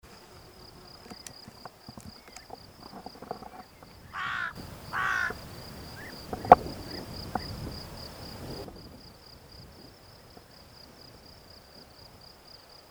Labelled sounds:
European Bee-eater (Merops apiaster)
- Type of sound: flight call
- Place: Cabo Peñas (near Viodo), Asturias, Principado de Asturias, Spain
- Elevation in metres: 100
- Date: 2019-05-11 18:00